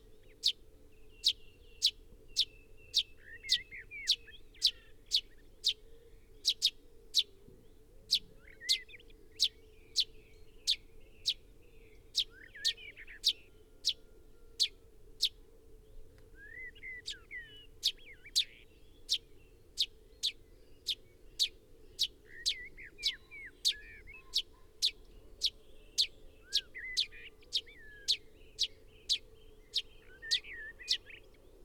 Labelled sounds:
Eurasian Tree Sparrow (Passer montanus)
- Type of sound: call